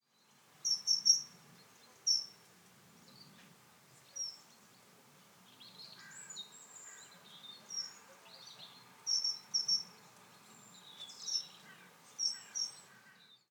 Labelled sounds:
Dunnock (Prunella modularis)
- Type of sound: call
- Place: Cordes-sur-Ciel, Tarn, Occitanie, France
- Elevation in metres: 280
- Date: 2021-11-12 11:00
- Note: High-pass filtered (2000Hz, 6dB). d100 + clippy em272 stereo